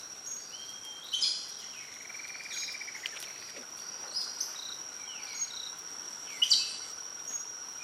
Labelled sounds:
Black-necked Aracari (Pteroglossus aracari)
- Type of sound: song
- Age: adult
- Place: Porto Franco, Maranhão Ecopousada Brasil, Brazil
- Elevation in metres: 280
- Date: 2022-12-07 8:30
- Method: in the hand